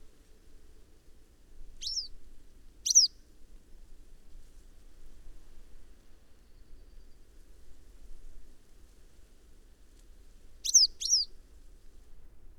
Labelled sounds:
Western Yellow Wagtail (Motacilla flava)